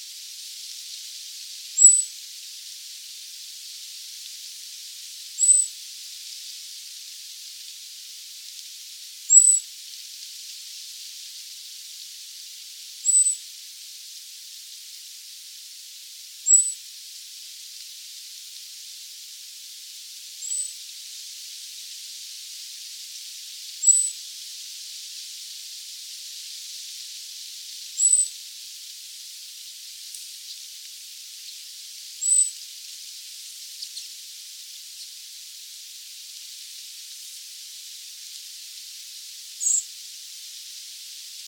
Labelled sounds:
Common Blackbird (Turdus merula)
- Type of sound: call